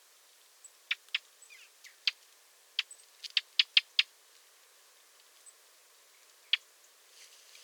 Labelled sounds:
Ring Ouzel (Turdus torquatus)
- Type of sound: call
- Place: De Tuintjes (near De Cocksdorp), Texel, Noord-Holland, Netherlands
- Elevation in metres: 0
- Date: 2020-10-12 17:48